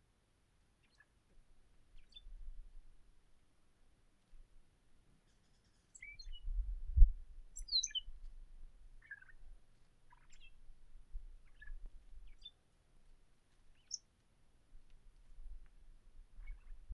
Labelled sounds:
Large-footed Finch (Pezopetes capitalis)
- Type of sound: song
- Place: Volcan Baru National Park, Boquete, Chiriqui, Panama
- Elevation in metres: 2500
- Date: 2017-11-26 15:45
- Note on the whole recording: Recording was noise-reduced to lessen wind noise and normalized to -3 dB